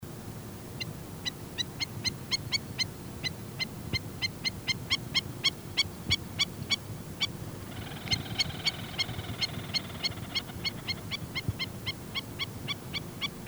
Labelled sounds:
Black-necked Stilt (Himantopus mexicanus)
- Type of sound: scold in flight
- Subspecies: mexicanus
- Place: Peru Tumbes: 60 km SW Tumbes, Peru
- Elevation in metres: 7
- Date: 1987-05-27